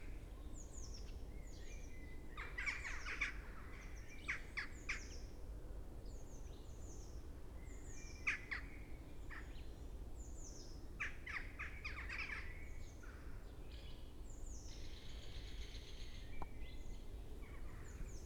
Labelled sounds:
Western Jackdaw (Coloeus monedula)
- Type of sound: call
- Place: Ryedale District (near West Heslerton), North Yorkshire, England, United Kingdom
- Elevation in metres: 170
- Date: 2015-03-15 07:27